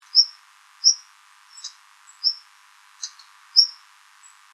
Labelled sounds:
Black Redstart (Phoenicurus ochruros)
- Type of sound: call
- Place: Gotland, Gotlands län, Sweden
- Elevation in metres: 10
- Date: 2023-11-18 13:30